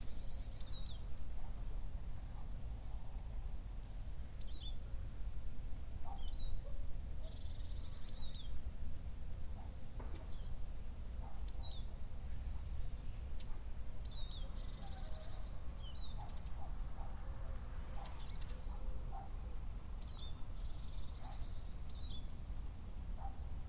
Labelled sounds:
Eurasian Siskin (Spinus spinus)
- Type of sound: call
- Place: Casalalta, Provincia di Perugia, Umbria, Italy
- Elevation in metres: 300
- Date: 2024-01-13 10:30